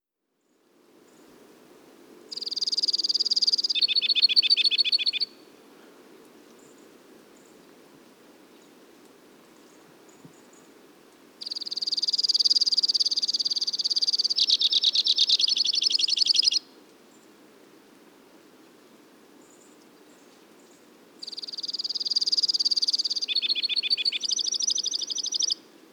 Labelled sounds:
Two-barred Crossbill (Loxia leucoptera)
- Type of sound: song
- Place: Pouch Cove Line, Newfoundland and Labrador, Canada
- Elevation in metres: 80
- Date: 2010-02-13 13:13